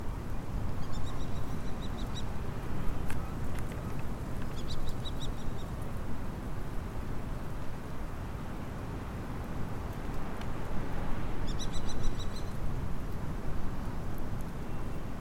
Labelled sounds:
Common Kestrel (Falco tinnunculus)
- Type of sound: call, flight call
- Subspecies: canariensis
- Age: adult
- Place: Coast of Bajamar (La Laguna), Tenerife, Canary Islands, Spain
- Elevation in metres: 60
- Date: 2020-08-04 17:00
- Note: There were three birds (adult male, female and probably a juvenile) flying in the same area, close to the upper border of the cliffs. There is some bacjground sound of the sea